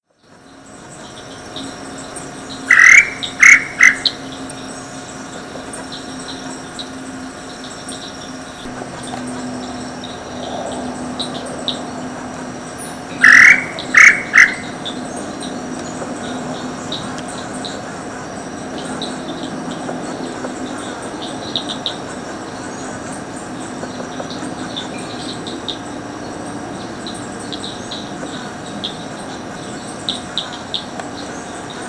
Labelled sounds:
Tataupa Tinamou (Crypturellus tataupa)
- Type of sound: song
- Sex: male
- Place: Serra do Mar State Park. Picinguaba, Brazil
- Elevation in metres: 5
- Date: 1991-11-15 17:00